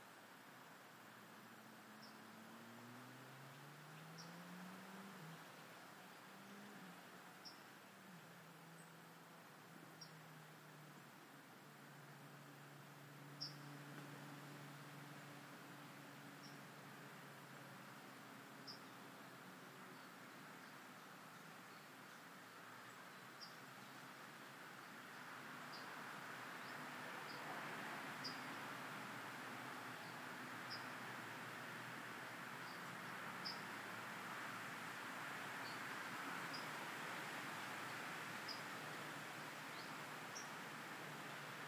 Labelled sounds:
Common Chiffchaff (Phylloscopus collybita)